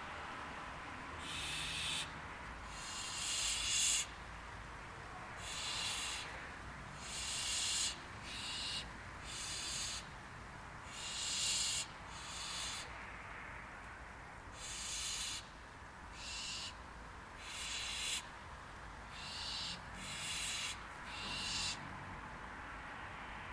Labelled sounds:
Western Barn Owl (Tyto alba)